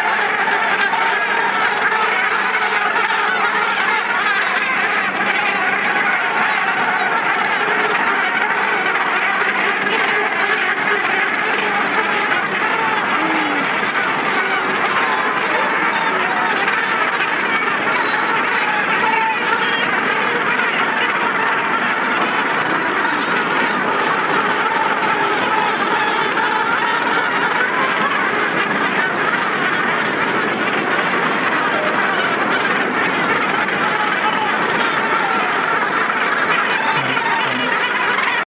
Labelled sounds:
Cape Gannet (Morus capensis)
- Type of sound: colony with thousands calling